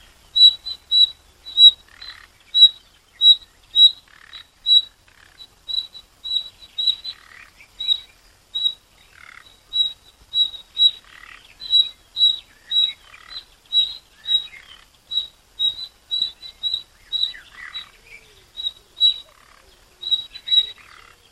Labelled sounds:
Common Nightingale (Luscinia megarhynchos)
- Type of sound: call